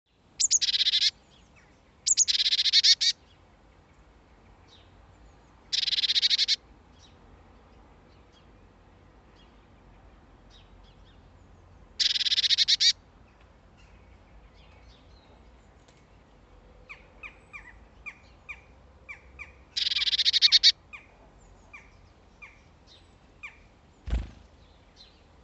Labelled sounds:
Eurasian Blue Tit (Cyanistes caeruleus)
- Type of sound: alarm call
- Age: adult
- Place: Great Britain (near Lancaster), Lancashire, England, United Kingdom
- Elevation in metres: 40
- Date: 2021-06-07 13:20
- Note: Made with bird more or less calling straight into a tieclip microphone which I had dangling out of the window for recording ambient birdsong! Seemed to be alarm calling to nearby fledglings, probably to warn them of jackdaws on the prowl